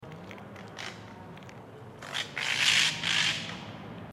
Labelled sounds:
Eurasian Jay (Garrulus glandarius)
- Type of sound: alarm call, call
- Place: Stromovka, Prague, Czech Republic
- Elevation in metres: 200
- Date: 2011-07-19 7:54
- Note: desperate call while being attacked by a sparrowhawk. By very likely juvenile sparrowhawk, as other 3-4 were also begging and hunting at the same time . Fostex FR-2LE, Sennheiser ME-67, HPF on on both devices